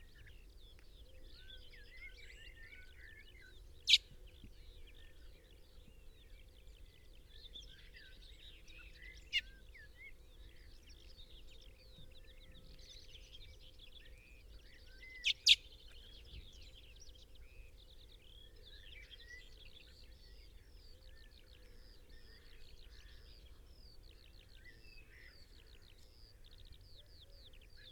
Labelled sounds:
Common Blackbird (Turdus merula)
- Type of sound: call